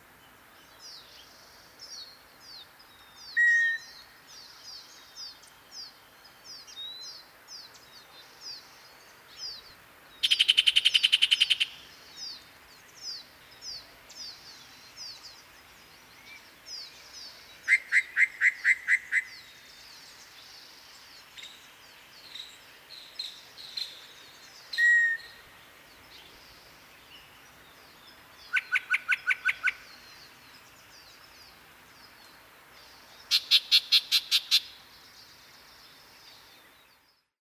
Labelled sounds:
Yellow-breasted Chat (Icteria virens)
- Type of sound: song